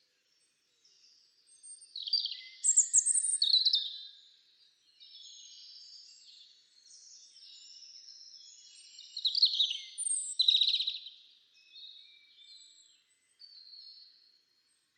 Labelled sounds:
European Robin (Erithacus rubecula)
- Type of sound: song